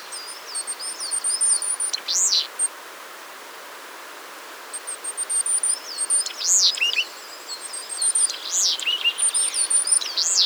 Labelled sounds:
Willow Tit (Poecile montanus)